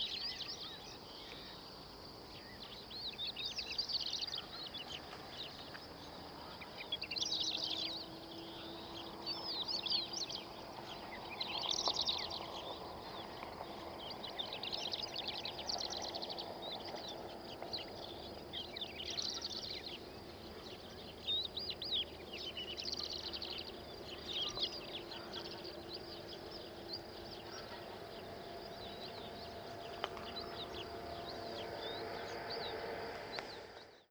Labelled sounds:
Greater Short-toed Lark (Calandrella brachydactyla)
- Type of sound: song